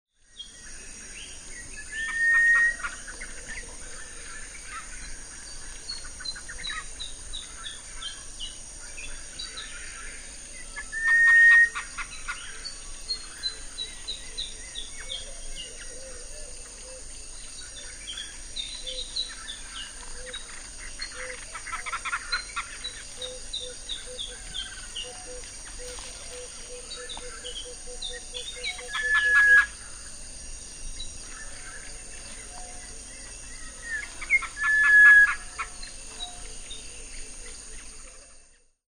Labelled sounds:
Brown Illadopsis (Illadopsis fulvescens)